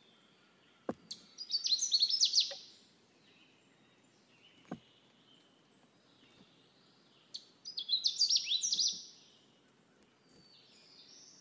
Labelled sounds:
Canada Warbler (Cardellina canadensis)
- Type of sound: song